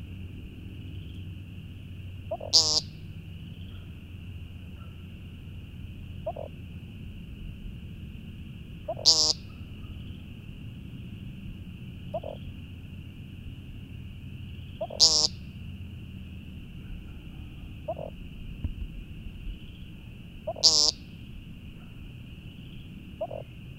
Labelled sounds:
American Woodcock (Scolopax minor)